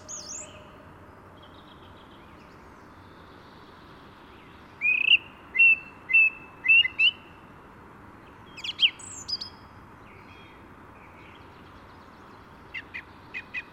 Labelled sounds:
Song Thrush (Turdus philomelos)
- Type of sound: song